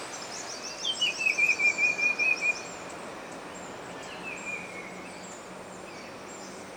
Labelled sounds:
Banded Bay Cuckoo (Cacomantis sonneratii)
- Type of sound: call
- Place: Khao Lak, Phang-nga, Thailand
- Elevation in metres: 20
- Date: 2024-02-01 10:00